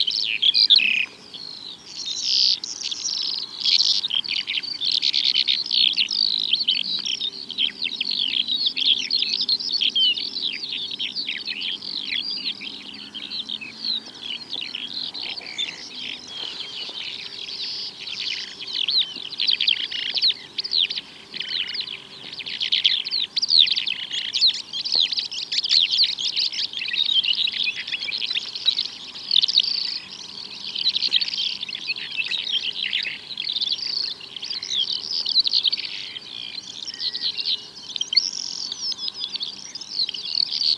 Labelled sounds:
Calandra Lark (Melanocorypha calandra)